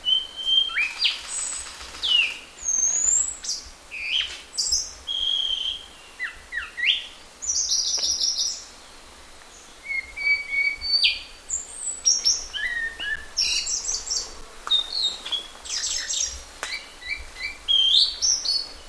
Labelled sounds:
Sulawesi Thrush (Cataponera turdoides)